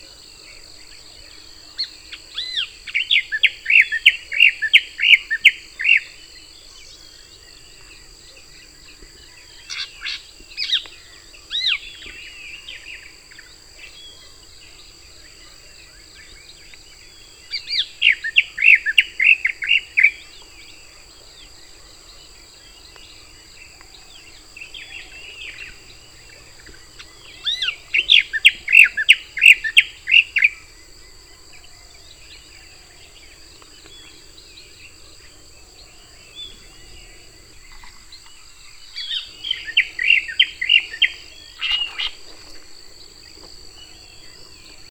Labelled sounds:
Bronzed Drongo (Dicrurus aeneus)